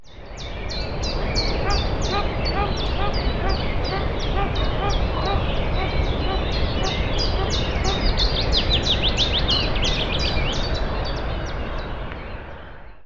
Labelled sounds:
Common Pheasant (Phasianus colchicus)
- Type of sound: call
- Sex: male
- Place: Polanica-Zdrój, kłodzki, Województwo dolnośląskie, Poland
- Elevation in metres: 380
- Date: 2019-05-01 05:57
- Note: Low pitched calls between songs. Countryside, low pass filter 3500 Hz, ZOOM H1n